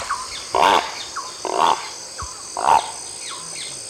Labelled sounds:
Cocoi Heron (Ardea cocoi)
- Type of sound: call
- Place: Pantanal, Pixaim area, Mato Grosso, Brazil
- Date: 2005-07-30 18:00
- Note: ID certainty 100%. (Archiv. tape 378 side B track 5 seq. A)